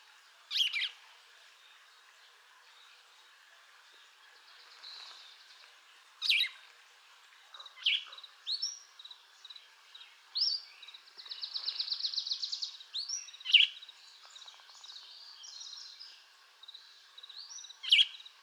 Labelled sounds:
Plumbeous Vireo (Vireo plumbeus)
- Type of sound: song